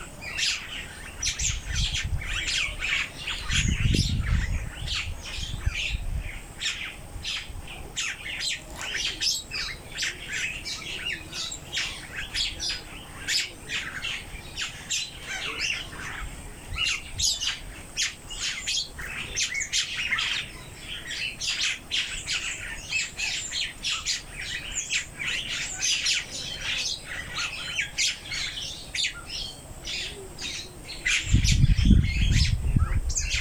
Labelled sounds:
Lesser Blue-eared Starling (Lamprotornis chloropterus)